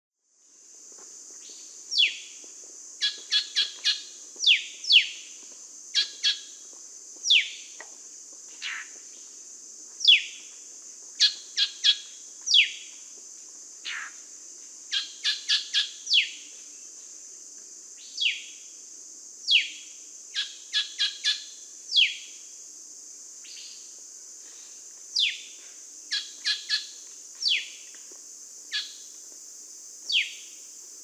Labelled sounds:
Andaman Drongo (Dicrurus andamanensis)
- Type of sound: call
- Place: Mount Harriet NP, South Andaman County, Andaman and Nicobar Islands, India
- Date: 2017-04-23 8:30